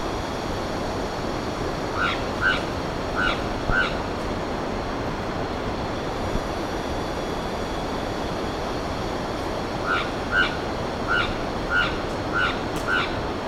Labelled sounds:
Violet Crow (Corvus violaceus)
- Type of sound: song